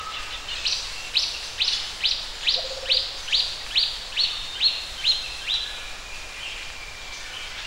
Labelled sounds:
Olivaceous Woodcreeper (Sittasomus griseicapillus)
- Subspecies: sylviellus